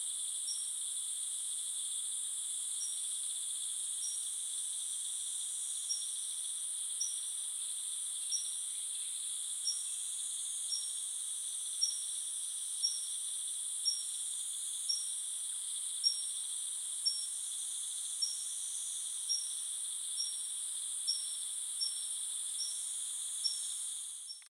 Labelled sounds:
Pale-legged Leaf Warbler (Phylloscopus tenellipes)
- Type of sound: call